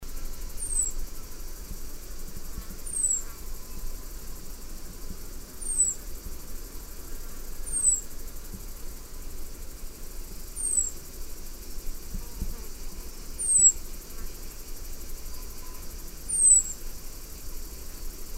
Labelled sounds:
Cirl Bunting (Emberiza cirlus)
- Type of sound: call
- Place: Bocchigliero (CS), Italy
- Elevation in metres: 960
- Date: 2012-07-11 09:08